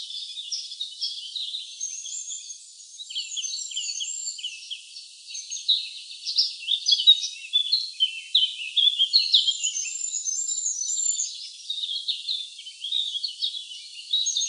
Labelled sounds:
Goldcrest (Regulus regulus)
- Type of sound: song